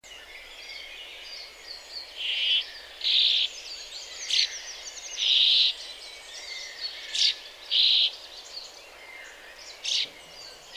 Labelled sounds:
Brambling (Fringilla montifringilla)
- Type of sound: song
- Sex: male
- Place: Leoncin, Poland
- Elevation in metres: 80
- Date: 2014-04-08 16:00